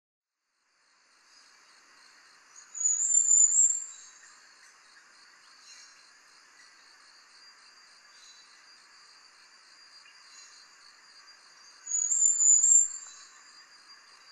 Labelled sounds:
Yellow-breasted Warbler (Phylloscopus montis)